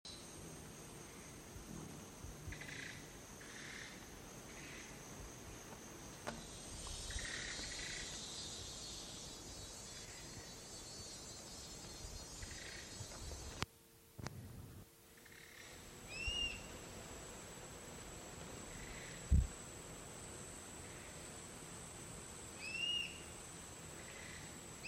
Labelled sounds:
Zimmer's Flatbill (Tolmomyias assimilis)
- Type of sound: song
- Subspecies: obscuriceps
- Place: Allpahuayo-Mishana Reserve, Loreto, Peru
- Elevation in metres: 100
- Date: 2006-01-21